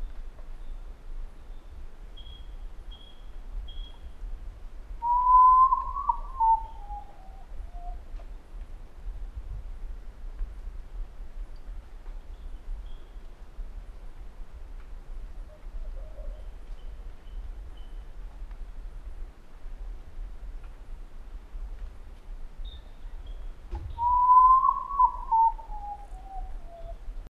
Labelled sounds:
Common Potoo (Nyctibius griseus)
- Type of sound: song